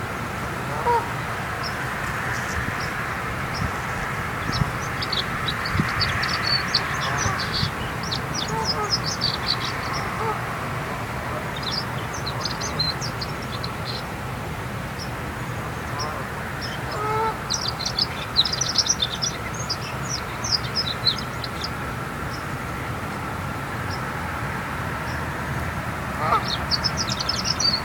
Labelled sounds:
Song Sparrow (Melospiza melodia)